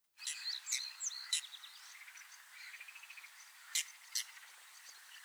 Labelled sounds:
Whiskered Tern (Chlidonias hybrida)
- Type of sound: call
- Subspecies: hybrida
- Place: Unteres Odertal (Nationalpark)--Heuzugwiesen, Germany
- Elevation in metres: 0
- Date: 2023-05-21 17:24